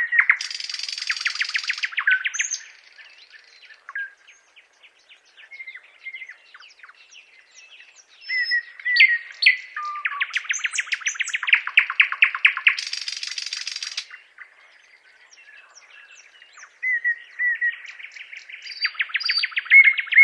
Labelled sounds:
Thrush Nightingale (Luscinia luscinia)
- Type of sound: song